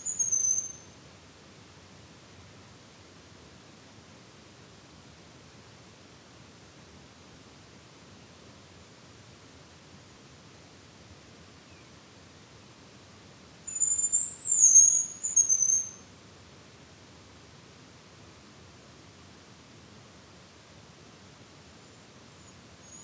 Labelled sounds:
Hazel Grouse (Tetrastes bonasia)
- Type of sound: song